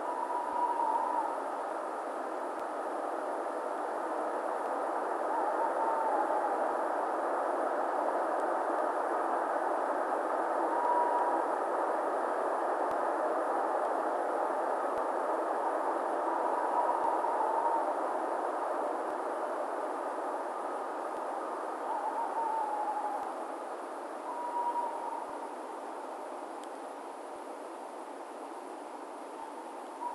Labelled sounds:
Tawny Owl (Strix aluco)